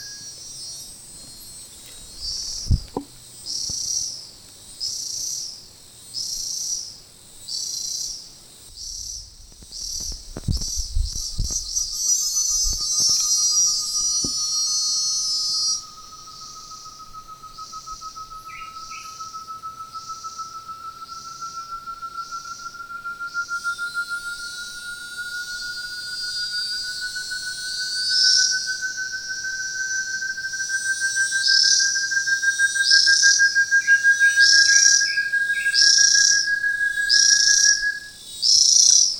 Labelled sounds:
Cryptic Antthrush (Chamaeza meruloides)
- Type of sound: song